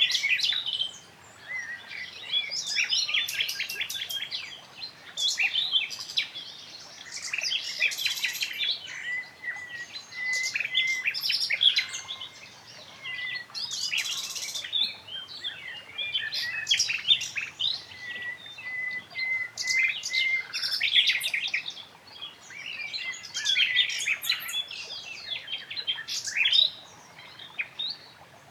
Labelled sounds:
Common Nightingale (Luscinia megarhynchos)
- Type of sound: song